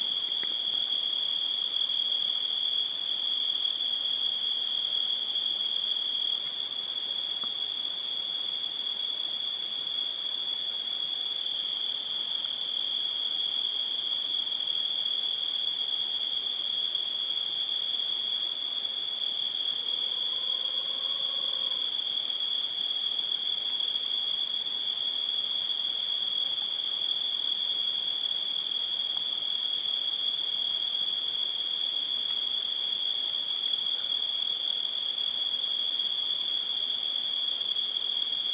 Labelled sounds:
West Peruvian Screech Owl (Megascops roboratus)
- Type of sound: song